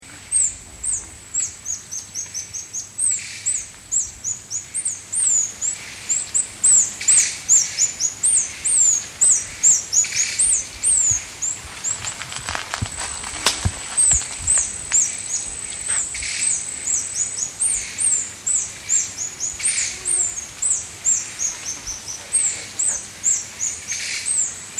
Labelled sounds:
Reddish Hermit (Phaethornis ruber)
- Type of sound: song
- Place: Tuichi-Hondo, 30 km se of Chalalan; Madidi NP, La Paz, Bolivia
- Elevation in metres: 350
- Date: 2001-03-03 10:53
- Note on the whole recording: Bennett: The bird was singing like mad, then would fly away and within minutes return and sing again